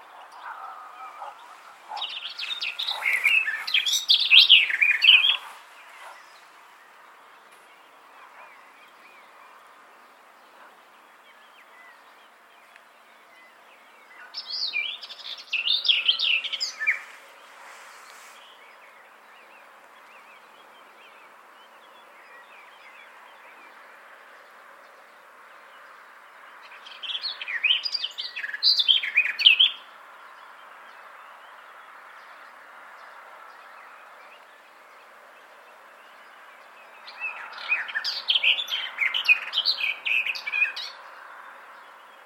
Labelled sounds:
Garden Warbler (Sylvia borin)
- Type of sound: song